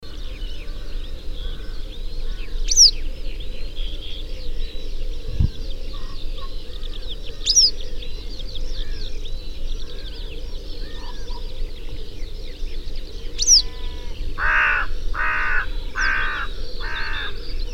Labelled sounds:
Western Yellow Wagtail (Motacilla flava)
- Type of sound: call
- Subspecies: flavissima
- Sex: male
- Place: Ryedale District (near Helperthorpe), North Yorkshire, England, United Kingdom
- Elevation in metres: 80
- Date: 2008-06-07 05:55
- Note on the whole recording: Single bird calling soundscape ... parabolic